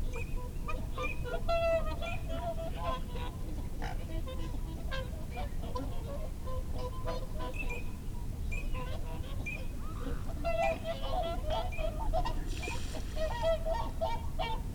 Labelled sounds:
Whooper Swan (Cygnus cygnus)